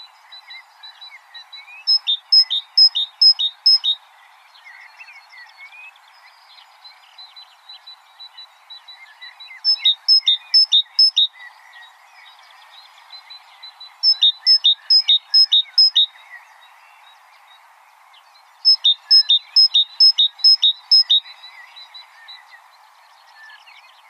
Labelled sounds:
Great Tit (Parus major)
- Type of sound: song